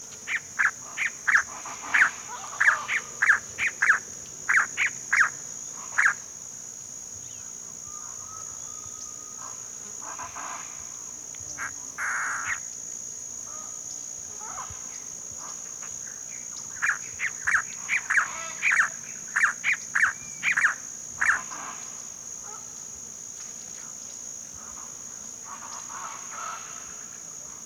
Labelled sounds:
Mato Grosso Antbird (Cercomacra melanaria)
- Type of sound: duet
- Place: Transpantaneira, Mato Grosso, Brazil
- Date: 2005-07-29 11:00
- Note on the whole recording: ID certainty 100%. (Archiv. tape 377 side B track 4 seq. A)